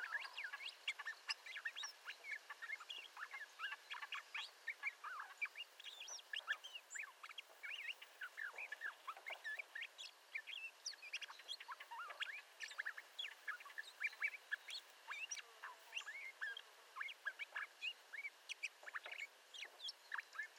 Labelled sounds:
Curve-billed Thrasher (Toxostoma curvirostre)
- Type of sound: whisper song